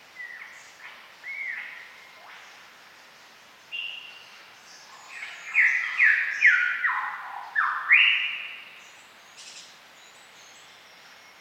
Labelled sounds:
Albert's Lyrebird (Menura alberti)
- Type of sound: song